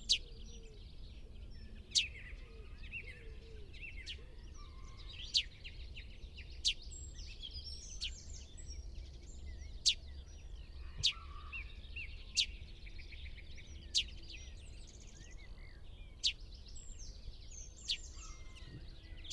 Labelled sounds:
Eurasian Tree Sparrow (Passer montanus)
- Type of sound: call